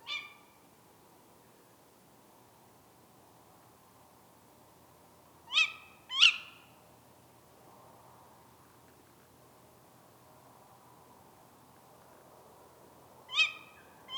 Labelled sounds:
Tawny Owl (Strix aluco)
- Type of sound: call